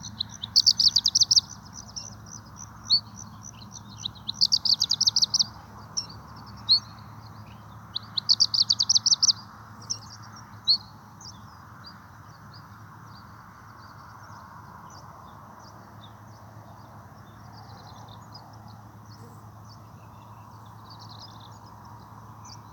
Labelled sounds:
Horsfield's Bush Lark (Mirafra javanica)
- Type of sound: song